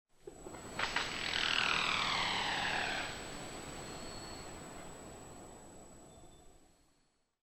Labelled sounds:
Highland Guan (Penelopina nigra)
- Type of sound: flight display
- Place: Parque Nacional Pico Bonito, Sector Sur - Corozal, Atlantida, Honduras
- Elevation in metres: 2100
- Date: 2012-06-06 16:00